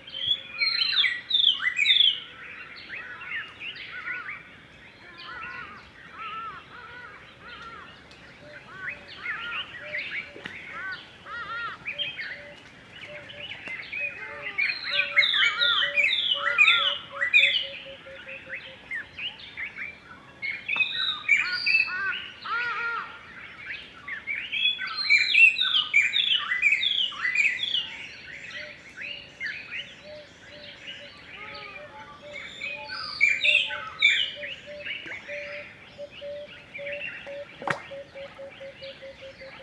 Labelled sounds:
White-browed Robin-Chat (Cossypha heuglini)
- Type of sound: song